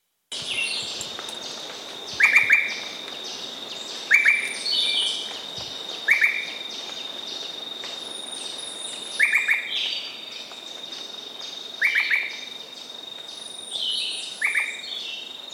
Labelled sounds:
Schwartz's Antthrush (Chamaeza turdina)
- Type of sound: call
- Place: Río Gazaunta cuenca alta, Miralindo, Medina, Cundinamarca, Colombia
- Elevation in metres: 1200
- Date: 1997-11-01